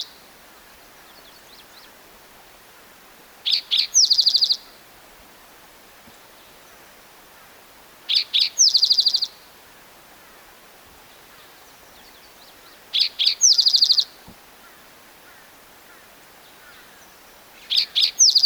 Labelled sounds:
Spotted Towhee (Pipilo maculatus)
- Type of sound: song